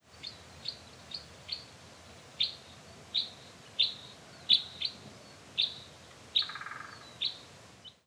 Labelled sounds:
Red Crossbill (Loxia curvirostra)
- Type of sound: flight call
- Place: Degersjön, Umeå Municipality, Västerbottens län, Sweden
- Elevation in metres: 50
- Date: 2022-03-23 06:00